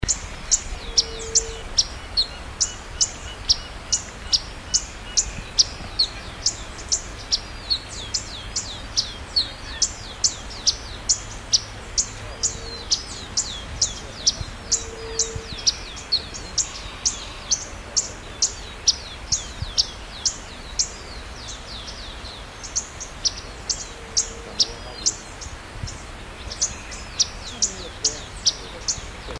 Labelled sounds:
White-vented Violetear (Colibri serrirostris)
- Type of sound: song
- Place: Taquaril - Petrópolis - RJ, Brazil
- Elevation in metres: 1100
- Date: 2007-10-28 10:20